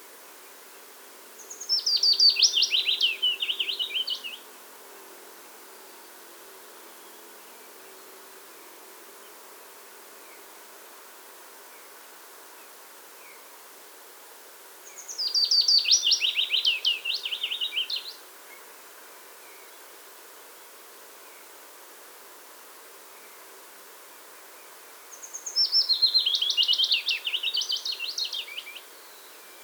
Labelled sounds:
Willow Warbler (Phylloscopus trochilus)
- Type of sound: song